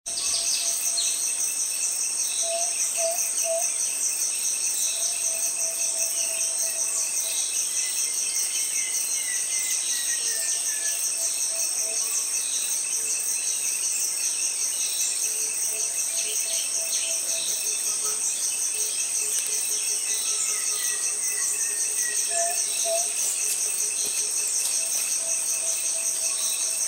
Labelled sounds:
Yellow-spotted Barbet (Buccanodon duchaillui)
- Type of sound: song
- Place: Atewa Range, Sagyimase, Ghana
- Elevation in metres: 600
- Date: 2010-03-10
- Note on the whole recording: several birds singing in the canopy